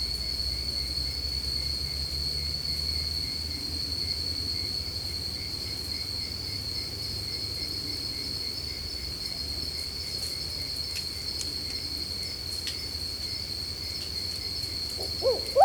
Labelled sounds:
Mottled Owl (Strix virgata)